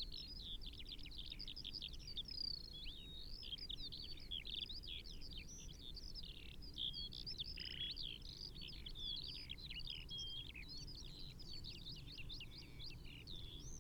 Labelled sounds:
Eurasian Skylark (Alauda arvensis)
- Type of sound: song